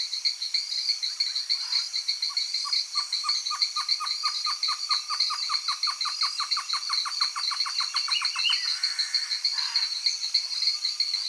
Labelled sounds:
Great Antshrike (Taraba major)
- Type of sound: song